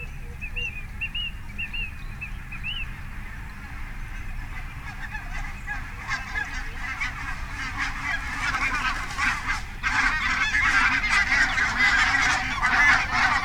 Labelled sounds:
Song Thrush (Turdus philomelos)
- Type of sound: song